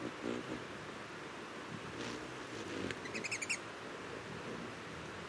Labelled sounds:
Rufous-vented Whitetip (Urosticte ruficrissa)
- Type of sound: call
- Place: San Martin: Abra Patricia, Peru
- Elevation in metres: 1800
- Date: 2015-06-23 10:00